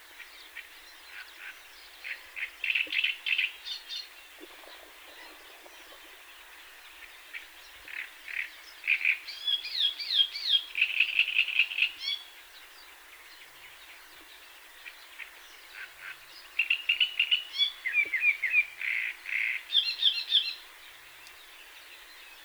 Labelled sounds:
Great Reed Warbler (Acrocephalus arundinaceus)
- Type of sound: song